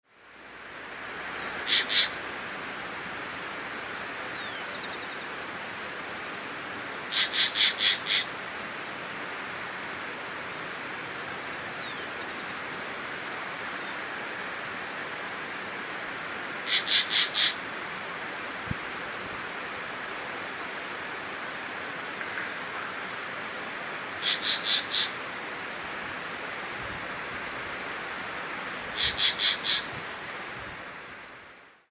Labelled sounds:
Inca Jay (Cyanocorax yncas)
- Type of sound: call
- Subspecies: yncas
- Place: Parque Nacional Podocarpus, San Francisco, Zamora Chinchipe, Ecuador
- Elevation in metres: 2200
- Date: 2011-10-04 09:00